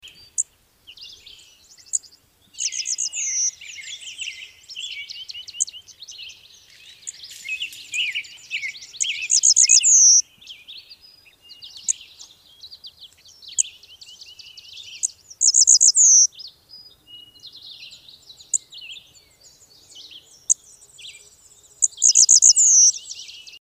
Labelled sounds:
Golden-winged Warbler (Vermivora chrysoptera)
- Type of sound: call, song
- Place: Coberly Sods, Randolph Co., West Virginia, United States
- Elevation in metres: 860
- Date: 2010-05-03 07:15
- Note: 'zee' calls and alternate song, from the same bird as XC48305